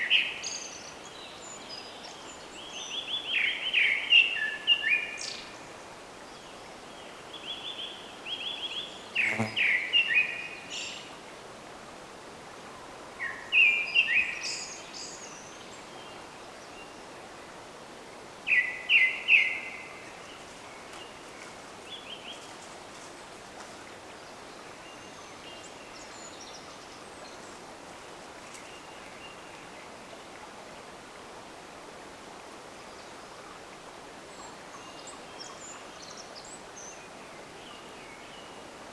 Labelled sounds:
Grey-backed Thrush (Turdus hortulorum)